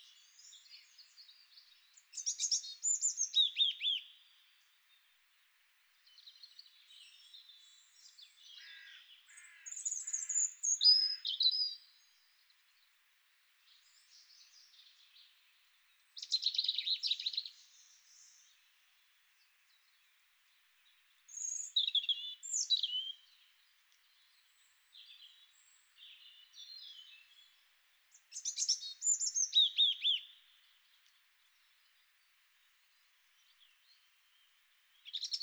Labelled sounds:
European Robin (Erithacus rubecula)